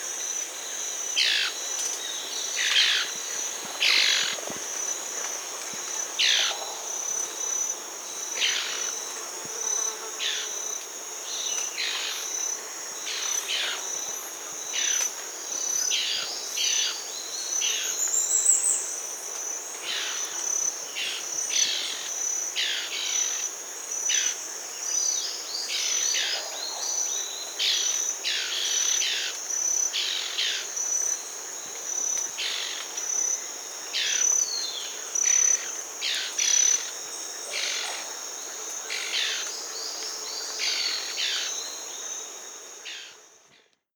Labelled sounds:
White-plumed Antbird (Pithys albifrons)
- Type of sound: call